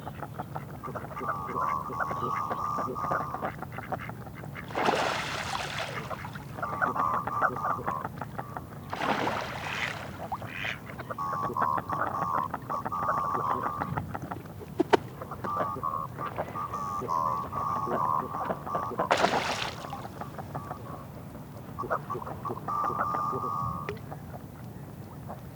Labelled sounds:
Common Merganser (Mergus merganser)
- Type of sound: call
- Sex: female, male
- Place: Redhouse Reservoir, North Yorkshire, England, United Kingdom
- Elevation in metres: 10
- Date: 2023-12-16 07:30
- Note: courtship call male at roost "pa-poor"; calls of females; unmodified recording